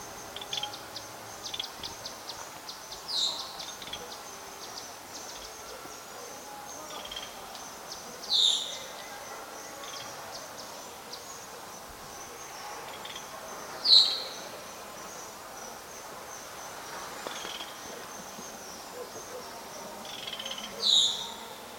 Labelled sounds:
Golden Bush Robin (Tarsiger chrysaeus)
- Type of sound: call
- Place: Sattal, Uttarakhand, India
- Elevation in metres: 1400
- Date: 2017-02-15 18:00